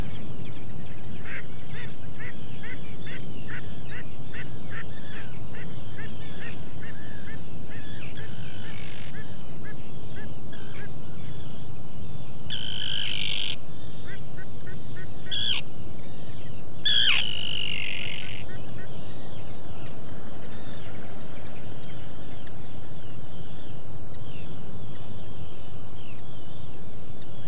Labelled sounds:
Common Tern (Sterna hirundo)
- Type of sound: flight call
- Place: Carne, Wexford, County Wexford, Ireland
- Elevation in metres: 0
- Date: 2022-07-17 07:30